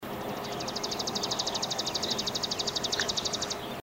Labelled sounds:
Chipping Sparrow (Spizella passerina)
- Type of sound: song
- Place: Garner State Park, Uvalde Co., Texas, United States
- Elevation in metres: 420
- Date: 2013-06-28 17:30